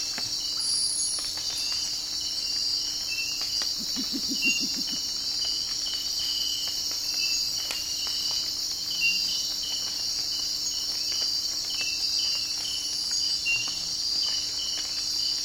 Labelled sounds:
Spectacled Owl (Pulsatrix perspicillata)